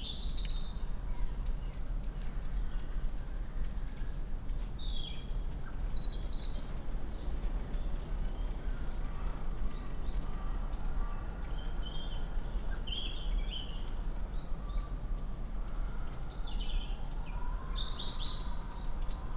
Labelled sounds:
Long-tailed Tit (Aegithalos caudatus)
- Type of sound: call